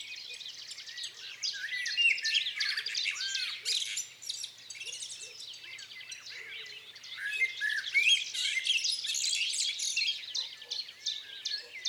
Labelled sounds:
Common Blackbird (Turdus merula)
- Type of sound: song